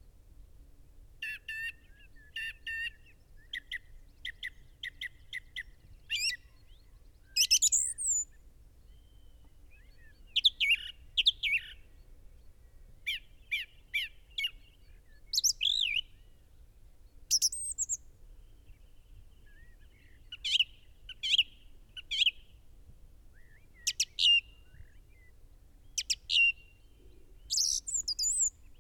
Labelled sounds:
Song Thrush (Turdus philomelos)
- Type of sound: song